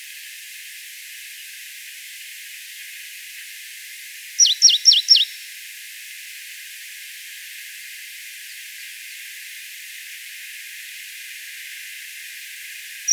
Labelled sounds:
Dusky Warbler (Phylloscopus fuscatus)
- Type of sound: song